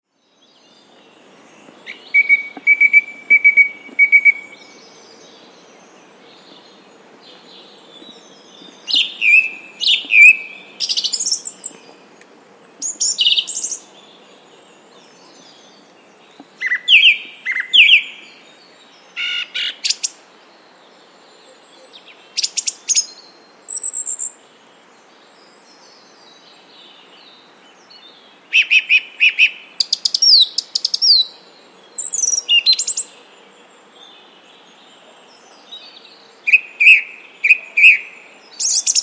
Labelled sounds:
Song Thrush (Turdus philomelos)
- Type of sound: song
- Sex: male
- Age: adult
- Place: Sisalde, Ames, A Coruña, Galicia, Spain
- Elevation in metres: 30
- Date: 2022-02-09 19:00
- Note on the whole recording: Male perched on a oak , site D